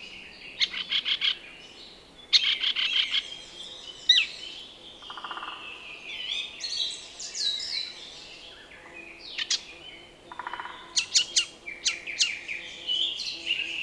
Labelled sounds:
Icterine Warbler (Hippolais icterina)